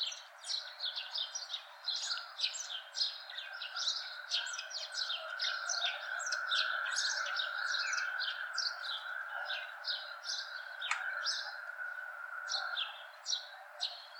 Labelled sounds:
Eurasian Tree Sparrow (Passer montanus)
- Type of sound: song